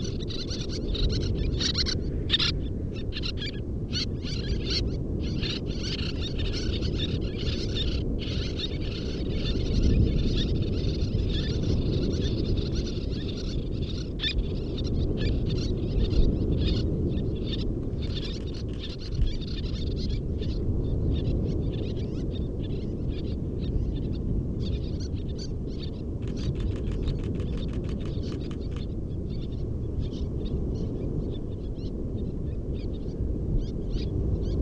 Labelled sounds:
Little Tern (Sternula albifrons)
- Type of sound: call